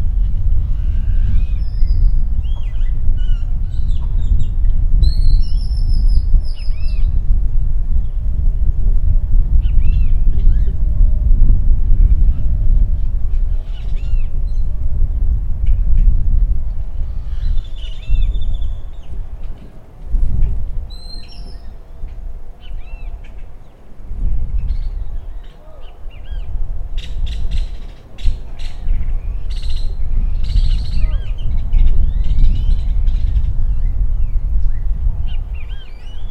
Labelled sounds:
Great-tailed Grackle (Quiscalus mexicanus)